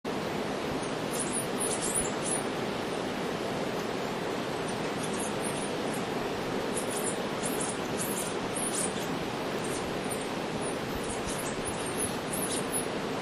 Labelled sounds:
Lacrimose Mountain Tanager (Anisognathus lacrymosus)
- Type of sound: call
- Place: Bosque Unchog, Huanuco, Peru
- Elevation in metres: 3250
- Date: 2006-06-07 8:35